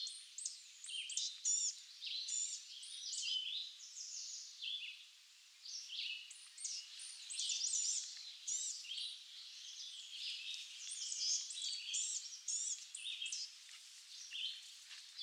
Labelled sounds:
Blue-grey Gnatcatcher (Polioptila caerulea)
- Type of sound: song
- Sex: female
- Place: Gill, Franklin, Massachusetts, United States
- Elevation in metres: 60
- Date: 2013-05-06 12:00